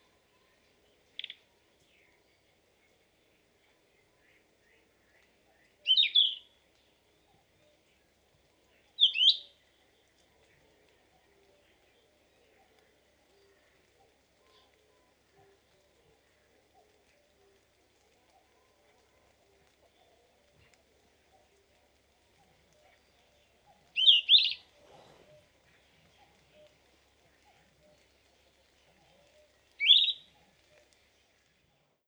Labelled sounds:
Yellow-rumped Flycatcher (Ficedula zanthopygia)
- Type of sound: song